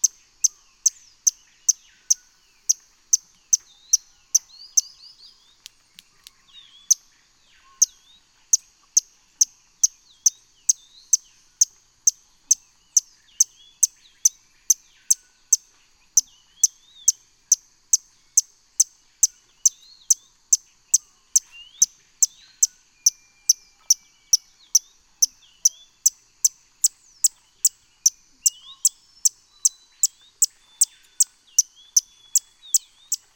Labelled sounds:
Yellow-browed Tody-Flycatcher (Todirostrum chrysocrotaphum)
- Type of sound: song